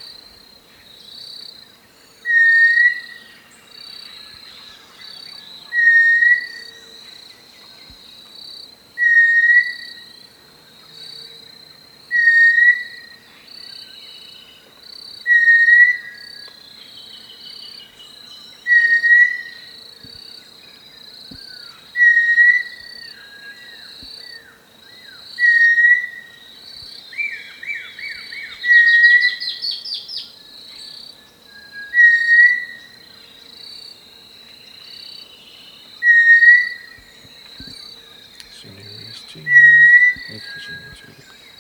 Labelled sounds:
Cinereous Tinamou (Crypturellus cinereus)
- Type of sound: song